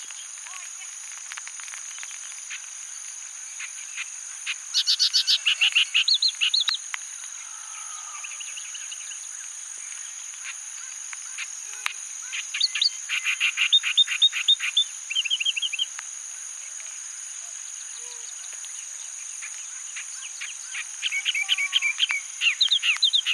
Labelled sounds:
Australian Reed Warbler (Acrocephalus australis)
- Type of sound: call
- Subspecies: sumbae
- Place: New Britain, West New Britain Province, Papua New Guinea
- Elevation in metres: 20
- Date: 2019-09-15 17:30
- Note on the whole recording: Calls from several individuals in dense grass